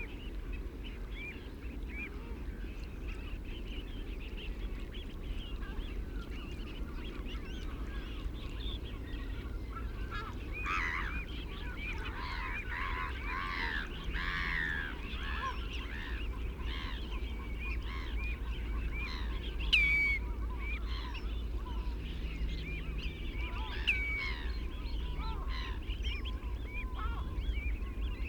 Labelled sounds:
Black-headed Gull (Chroicocephalus ridibundus)
- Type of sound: call